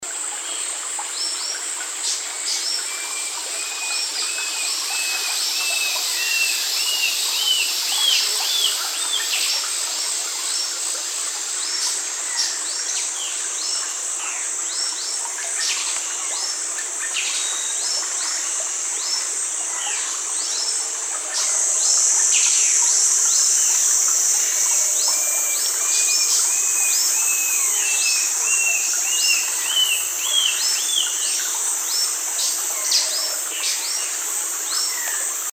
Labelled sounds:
Grey Antwren (Myrmotherula menetriesii)
- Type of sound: song
- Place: Yasuni NP at Parakeet Lick, Orellana, Ecuador
- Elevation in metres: 250
- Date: 2009-02-23 10:35
- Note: Response to playback from male perched about 10m up in canopy of small tree along creek in terra firme forest by parakeet lick